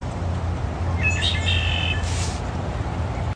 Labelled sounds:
Red-winged Blackbird (Agelaius phoeniceus)
- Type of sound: song
- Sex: male
- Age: adult
- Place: Ramer Lake, DeLaveaga Golf Course, Santa Cruz, California, United States
- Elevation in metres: 90
- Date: 2020-04-30 18:05
- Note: This recording was initially part of the same audio file as XC566497, but was split up. I also modified it by increasing the volume via Audacity. This blackbird was displaying from the trees surrounding Ramer Lake, the golf course's water trap. Notably, he was presenting his epaulettes as much as possible. The weather was clear, approaching sunset